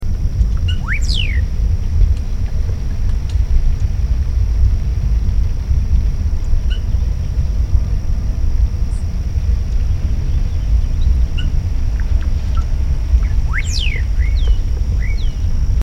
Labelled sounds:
Melodious Blackbird (Dives dives)
- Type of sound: song
- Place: Minatitlan, refineria de SAnta Alejandrina, Veracruz, Mexico
- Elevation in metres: 40
- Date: 2013-03-14 10:00
- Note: The first note is a call of female Lineated Woodpecker, just before the song of the Dives dives. During the recording we can heard tiny calls of Lineated Woodpecker